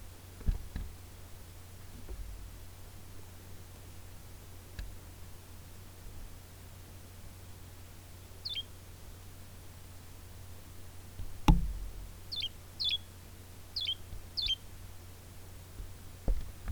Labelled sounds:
Black-hooded Sierra Finch (Phrygilus atriceps)
- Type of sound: song